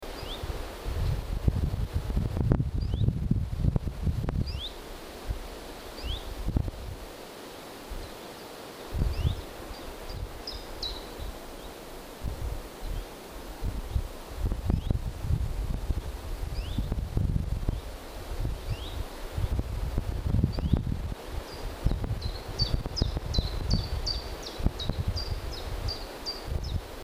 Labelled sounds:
Common Chiffchaff (Phylloscopus collybita)
- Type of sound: Some wind, call, song
- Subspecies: collybita
- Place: Parentis-en-Born, Landes forest, Aquitaine, France
- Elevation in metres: 40
- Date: 2013-04-22 15:30
- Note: Calls and song coming from mid-level in pine trees. One or two birds